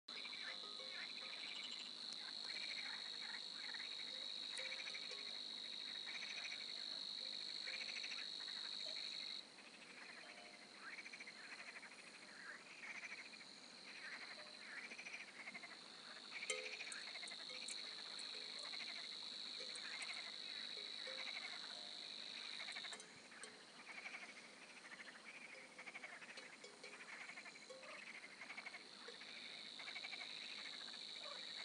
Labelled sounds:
Savi's Warbler (Locustella luscinioides)
- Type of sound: song
- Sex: male
- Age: adult
- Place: Terme, Samsun, Turkey
- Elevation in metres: 0
- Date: 2021-04-24 10:30